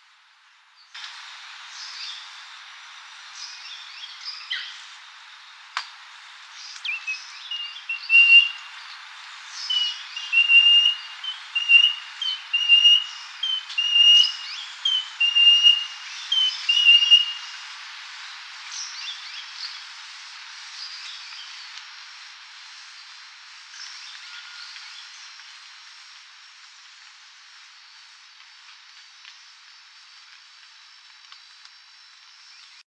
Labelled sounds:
Cinereous Mourner (Laniocera hypopyrra)
- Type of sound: song